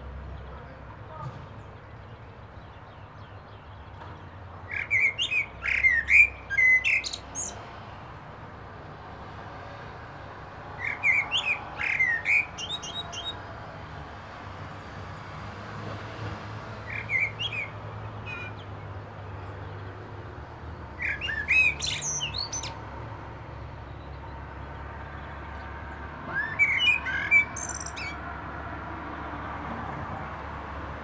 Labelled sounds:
Common Blackbird (Turdus merula)
- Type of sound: song